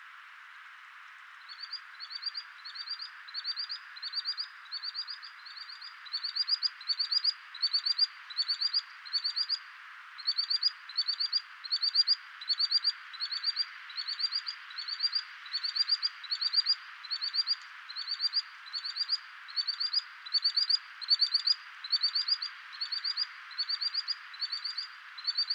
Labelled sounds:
Common Sandpiper (Actitis hypoleucos)
- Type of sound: song
- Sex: male
- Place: Bardu, Troms, Norway
- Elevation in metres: 190
- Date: 2012-05-25 05:30